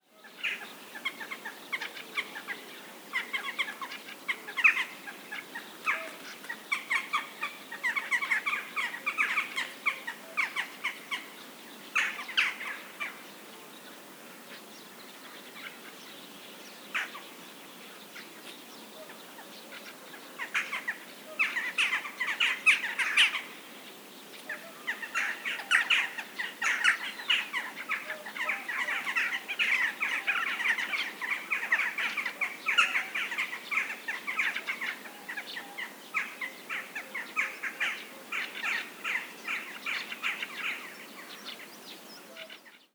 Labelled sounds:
Western Jackdaw (Coloeus monedula)
- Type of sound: call
- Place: Ruotila, Kouvola, Kymenlaakso, Finland
- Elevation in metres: 30
- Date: 2019-04-07 06:20